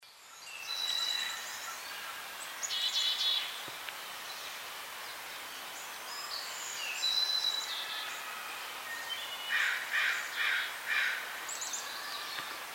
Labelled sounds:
Black-capped Chickadee (Poecile atricapillus)
- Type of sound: call
- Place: Oaks Bottom NWR, Portland, Multnomah County, Oregon, United States
- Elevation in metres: 0
- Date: 2018-04-25 13:25